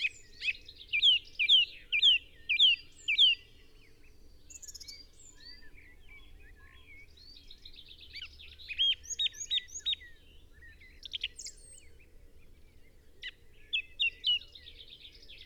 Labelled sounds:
Song Thrush (Turdus philomelos)
- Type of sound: song